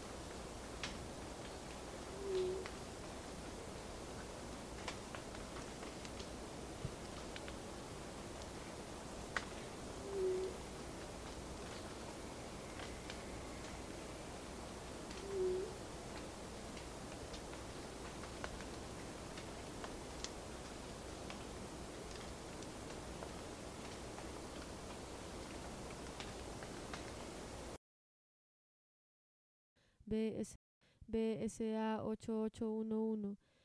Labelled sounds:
Ruddy Quail-Dove (Geotrygon montana)